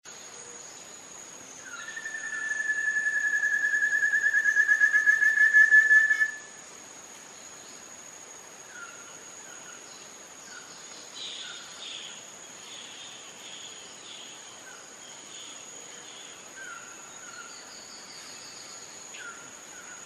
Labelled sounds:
Black-headed Antthrush (Formicarius nigricapillus)
- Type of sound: song
- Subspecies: destructus
- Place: Hacienda La Clementina, Los Ríos, Ecuador
- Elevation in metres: 350
- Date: 2011-07-07 08:15